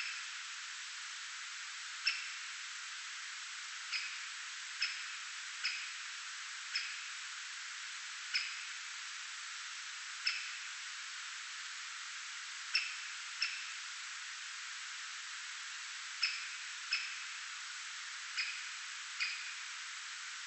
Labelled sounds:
Great Spotted Woodpecker (Dendrocopos major)
- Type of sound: call